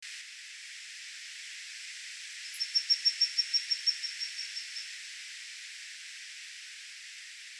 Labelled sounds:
Lesser Spotted Woodpecker (Dryobates minor)
- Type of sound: call
- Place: Augsburg, Siebentischwald, east of past Behringer Hof, Germany
- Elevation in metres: 500
- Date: 2017-07-22 13:30
- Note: "advertising call?" -- in mixed forest with low trees and bushes -- sound was trapped (all birds seen:NO!!) ...habi:'TANNE1-GePu1-REWE' ---- ----- i tryed to record sound of moult-time in the wood ...i fastened for that 4 days my recorder at a low young tree. when i was at this place at 22.07.17 morning... nearly the only birds i heard, were juv. Phylloscopus collybita with their adults - and there was strong calm of birds in the forest. -- ....but when my recorder was alone in this habitat we hear quiet a lot of birds --and when in this seldom entered place... were people these days... the birds stopped singing and calling immediately for 1 hour and longer! ....>>> generally noted to moult: "The birds stop singing. Most birds already did, or sing infrequent. ---- Mating, nesting, breeding, feeding, caring. Exhausted. --- Renew worn plumage. --- Moult, fattening up for migration or the coming winter. ----- No need, no energy, no time to sing. Apart from silence, the only new sounds this time of year are those of juveniles and of some birds already returning from up north"